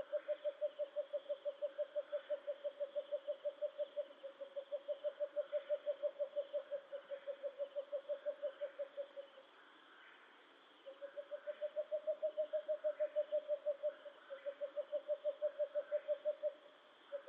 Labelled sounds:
Whiskered Screech Owl (Megascops trichopsis)
- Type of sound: song